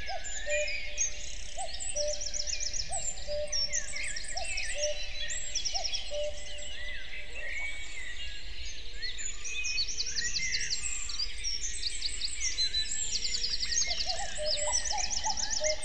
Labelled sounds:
Common Cuckoo (Cuculus canorus)
- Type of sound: song